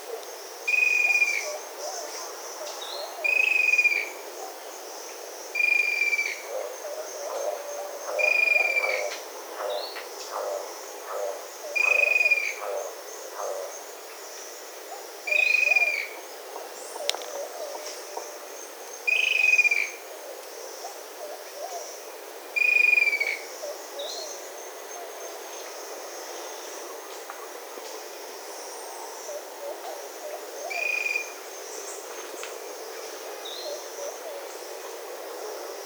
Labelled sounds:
White-bellied Pygmy Tyrant (Myiornis albiventris)
- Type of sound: song